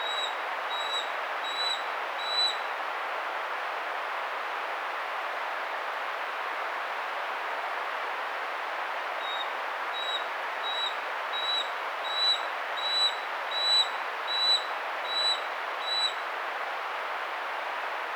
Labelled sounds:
Harris's Hawk (Parabuteo unicinctus)